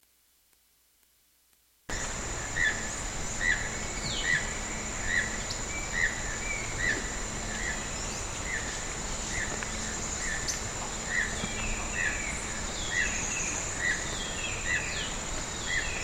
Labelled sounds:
Channel-billed Toucan (Ramphastos vitellinus)
- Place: Rio Claro.Argelia. Antioquia, Colombia
- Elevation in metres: 600
- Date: 2008-07-09 10:15